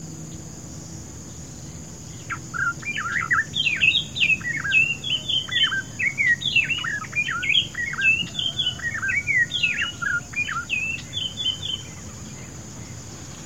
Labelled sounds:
Spotted Palm Thrush (Cichladusa guttata)
- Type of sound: song
- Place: Mazimbu, Morogoro, Tanzania
- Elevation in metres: 450
- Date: 2011-12-06 08:00
- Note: unknown background spp